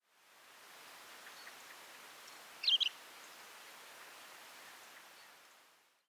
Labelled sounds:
Woodlark (Lullula arborea)
- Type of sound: flight call
- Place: Sääre, Saaremaa Parish, Saare County, Estonia
- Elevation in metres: 0
- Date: 2021-10-13 09:30
- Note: Migration call. HPF NR